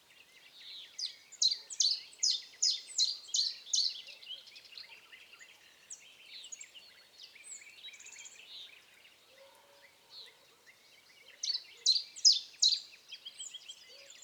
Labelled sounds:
Common Chiffchaff (Phylloscopus collybita)
- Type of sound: song